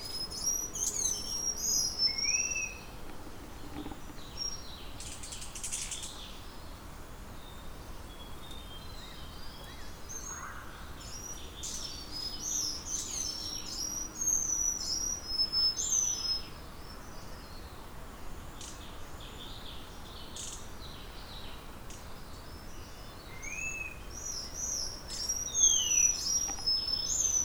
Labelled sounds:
Rufous-browed Flycatcher (Anthipes solitaris)
- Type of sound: song